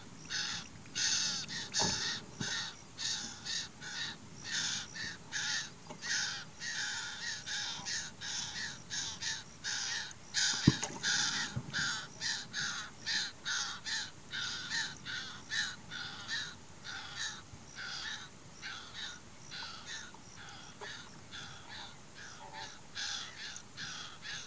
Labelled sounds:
Audouin's Gull (Ichthyaetus audouinii)
- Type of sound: call
- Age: adult
- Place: Montsià (near Els Muntells), Tarragona, Catalunya, Spain
- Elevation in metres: 0
- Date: 2022-05-20 06:30